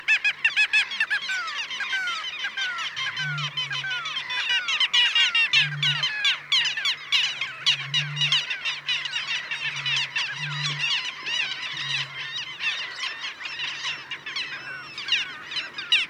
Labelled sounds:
Little Gull (Hydrocoloeus minutus)
- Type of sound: call
- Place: Kvāpānu dīķi, Latvia
- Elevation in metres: 90
- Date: 2008-04-28 05:14